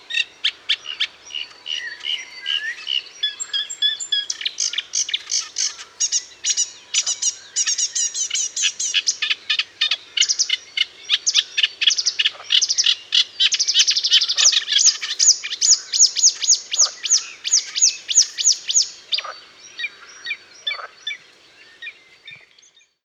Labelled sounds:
Marsh Warbler (Acrocephalus palustris)
- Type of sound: song